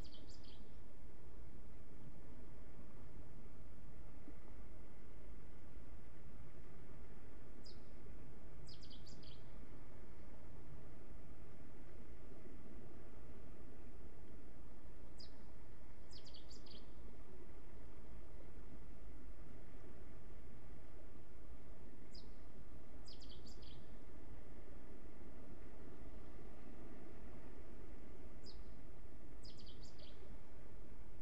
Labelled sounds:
Cetti's Warbler (Cettia cetti)
- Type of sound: song